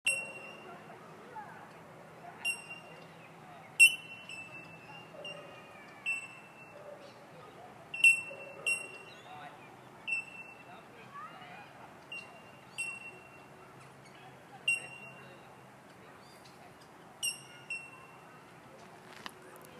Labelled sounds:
Bell Miner (Manorina melanophrys)
- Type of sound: song
- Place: Melbourne, Melbourne City, Victoria, Australia
- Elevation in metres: 10
- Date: 2020-06-07 11:15
- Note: Several birds calling from tall trees next to a lake